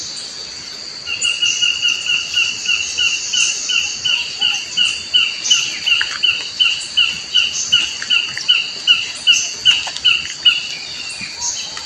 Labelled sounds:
Choco Tapaculo (Scytalopus chocoensis)
- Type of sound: song
- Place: El Descanso, km55, Valle de Anchicaya, Colombia
- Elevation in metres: 1300
- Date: 2021-03-05 08:00